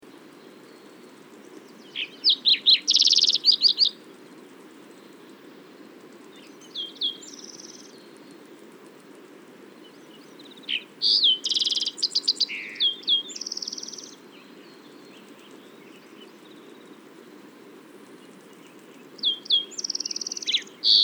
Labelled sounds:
Green-tailed Towhee (Pipilo chlorurus)
- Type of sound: song
- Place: Birch Creek Canyon, Lander County, Nevada, United States
- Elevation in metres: 2000
- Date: 2022-06-23 07:44